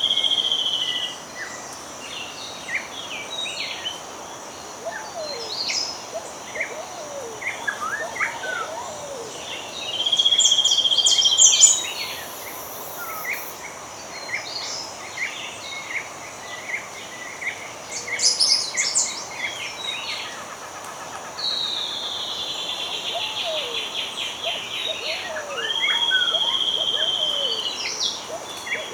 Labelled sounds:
Trilling Gnatwren (Ramphocaenus melanurus)
- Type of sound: song